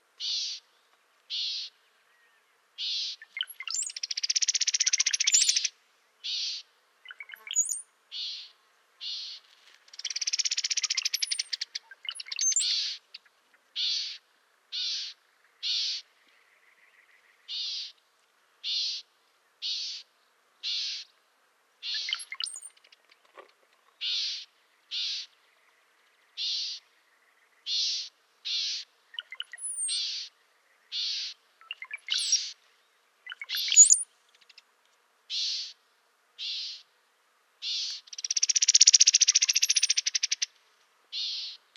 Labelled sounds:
Brown-headed Cowbird (Molothrus ater)